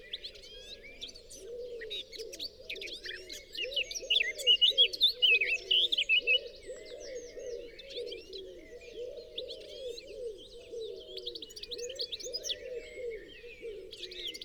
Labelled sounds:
Eurasian Blackcap (Sylvia atricapilla)
- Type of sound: song